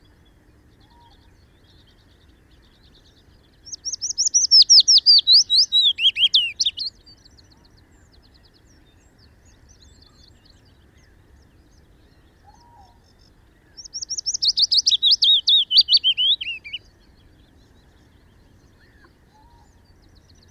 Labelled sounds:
Willow Warbler (Phylloscopus trochilus)
- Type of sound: song